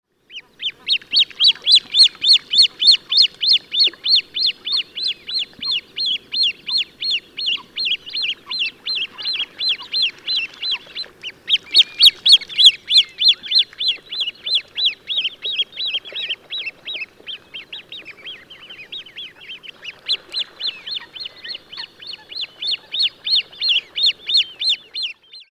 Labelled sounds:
Great Crested Grebe (Podiceps cristatus)
- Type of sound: call
- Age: juvenile
- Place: Saint-Seine-sur-Vingeanne, Côte-d'Or, Burgandy, France
- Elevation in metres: 220
- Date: 2013-08-18 06:00